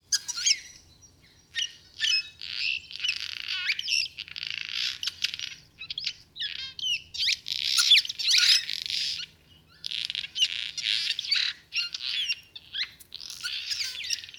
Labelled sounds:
American Cliff Swallow (Petrochelidon pyrrhonota)
- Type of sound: call, song
- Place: Tommy Thompson Park Floating Bridge (near Toronto), Toronto Division, Ontario, Canada
- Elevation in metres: 80
- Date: 2018-06-18 14:00